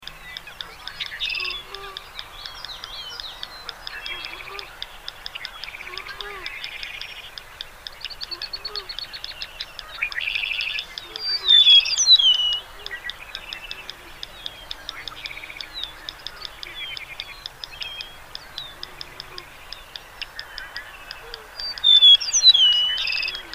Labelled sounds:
Yellow Rail (Coturnicops noveboracensis)
- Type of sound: song
- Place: Delmarva Peninsula (near Chincoteague), Accomack County, Virginia, United States
- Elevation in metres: 0
- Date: 2021-05-07 06:31